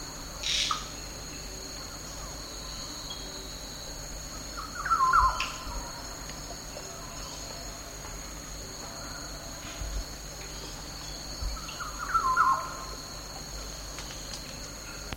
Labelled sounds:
Hair-crested Drongo (Dicrurus hottentottus)
- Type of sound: song